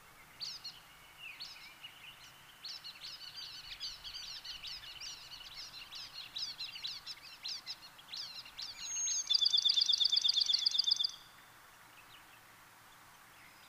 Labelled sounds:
Bachman's Sparrow (Peucaea aestivalis)
- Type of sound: song